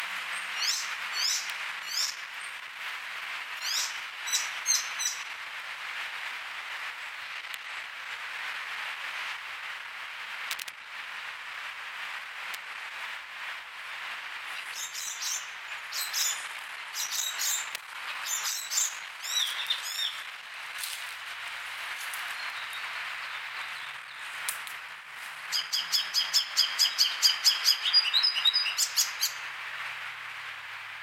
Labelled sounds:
Icterine Warbler (Hippolais icterina)
- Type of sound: call, song
- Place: Vilkpėdės seniūnija (near Vilnius), Vilnius city municipality, Vilnius County, Lithuania
- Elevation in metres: 120
- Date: 2014-06-25 15:55
- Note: A bit of noise from a motorway in the background, so passed a highpass filter to clear it up a bit. Sunny day, with some few clouds